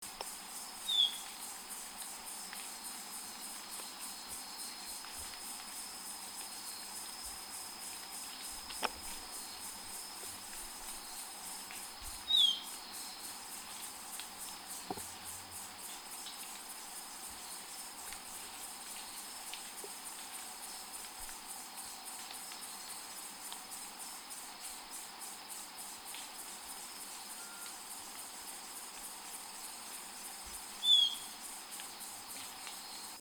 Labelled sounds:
Blue-naped Chlorophonia (Chlorophonia cyanea)
- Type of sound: call
- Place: Monte Alegre, Telêmaco Borba, Paraná, Brazil
- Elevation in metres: 850
- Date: 2014-02-02 07:00